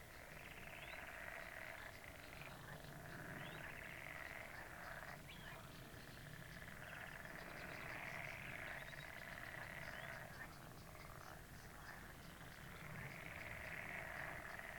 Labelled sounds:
Baillon's Crake (Zapornia pusilla)
- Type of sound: song